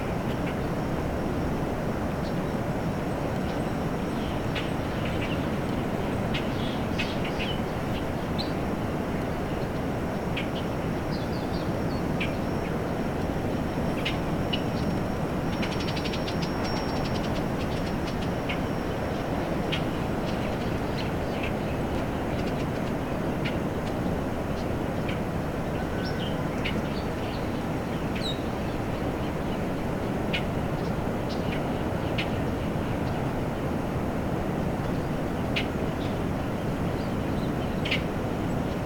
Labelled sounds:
Nauru Reed Warbler (Acrocephalus rehsei)
- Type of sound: song